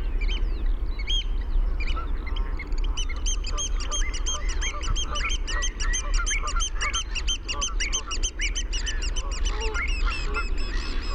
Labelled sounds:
Canada Goose (Branta canadensis)
- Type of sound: call